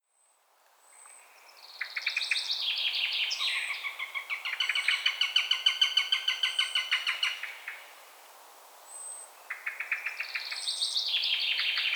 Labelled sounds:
Eurasian Sparrowhawk (Accipiter nisus)
- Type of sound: alarm call
- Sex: female
- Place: Mustavuori, Helsinki, Uusimaa, Finland
- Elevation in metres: 10
- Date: 2020-05-22 07:30
- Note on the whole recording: Alarmed of Tawny Owl